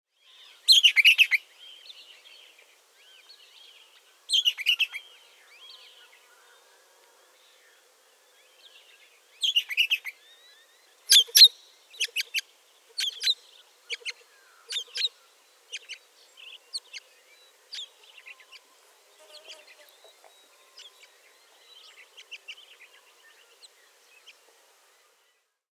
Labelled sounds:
Red-rumped Parrot (Psephotus haematonotus)
- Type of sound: call, song
- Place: Yathong Nature Reserve, Eastern Boundary, New South Wales, Australia
- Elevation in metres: 190
- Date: 2021-10-05 08:30